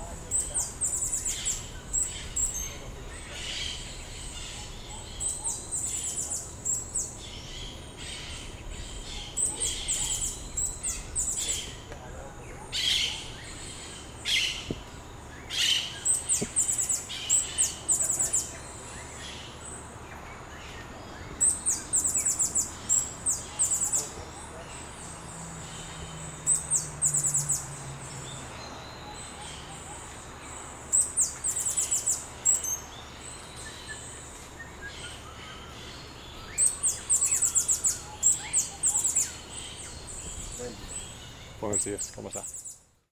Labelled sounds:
Blue-throated Sapphire (Chlorestes eliciae)
- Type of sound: call